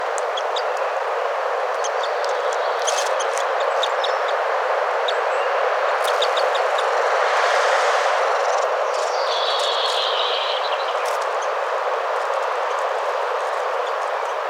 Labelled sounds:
Red Crossbill (Loxia curvirostra)
- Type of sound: call, flight call
- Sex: female
- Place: Zonza, Corse-du-Sud, Corse, France
- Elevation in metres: 1300
- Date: 2021-03-02 11:00